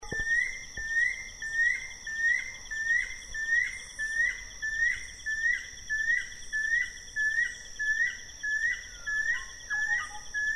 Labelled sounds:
Uniform Crake (Amaurolimnas concolor)
- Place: Puerto Libertador, Córdoba, Colombia
- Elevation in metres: 90
- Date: 2016-09-07 07:10